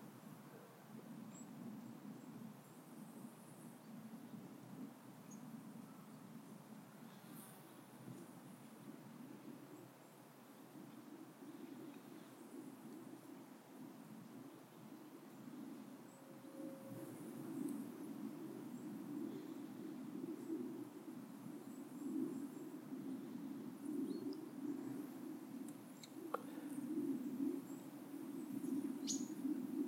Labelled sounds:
Great Tit (Parus major)
- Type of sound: call